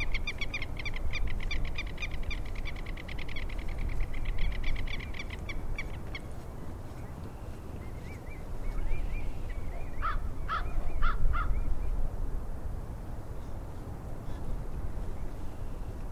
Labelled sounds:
Willet (Tringa semipalmata)